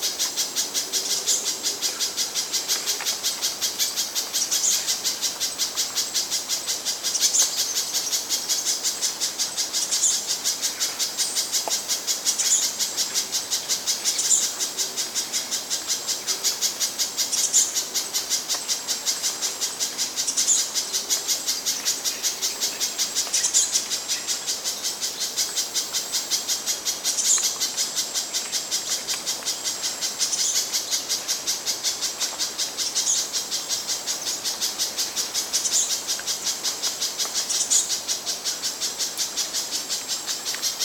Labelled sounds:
Little Spiderhunter (Arachnothera longirostra)
- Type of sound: call